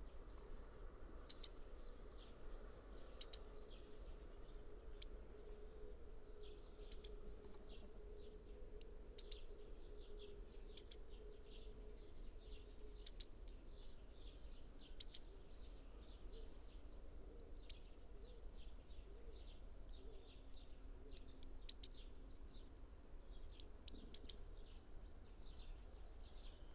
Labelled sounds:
Eurasian Blue Tit (Cyanistes caeruleus)
- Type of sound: call